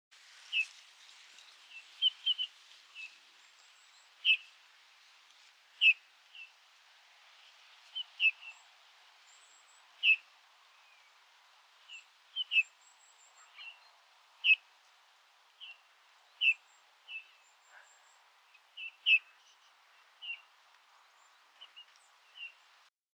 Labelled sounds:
Eurasian Bullfinch (Pyrrhula pyrrhula)
- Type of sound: call, social call
- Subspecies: europaea
- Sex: female, male
- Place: Tinglev Mose, Denmark
- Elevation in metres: 20
- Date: 2018-11-02 07:58